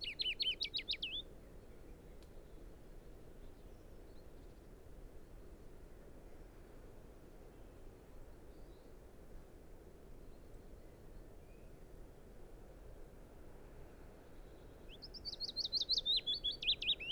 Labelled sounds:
Willow Warbler (Phylloscopus trochilus)
- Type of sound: song